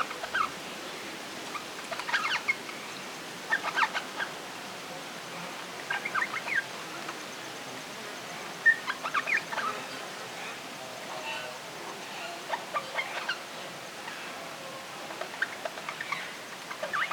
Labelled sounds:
Pale-headed Rosella (Platycercus adscitus)
- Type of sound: song